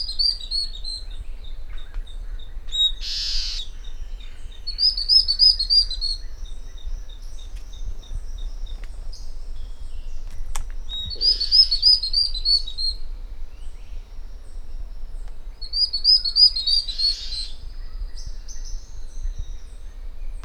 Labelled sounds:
White-bibbed Antbird (Myrmoderus loricatus)
- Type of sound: song